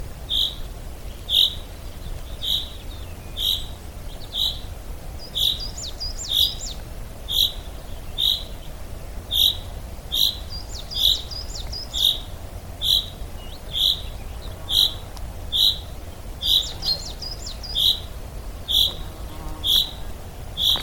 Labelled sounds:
Common Chaffinch (Fringilla coelebs)
- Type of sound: call
- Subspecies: coelebs
- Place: Beskid Zywiecki Mountains, Poland
- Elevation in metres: 800
- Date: 2011-06-11
- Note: 'rain call' of ruelsh-type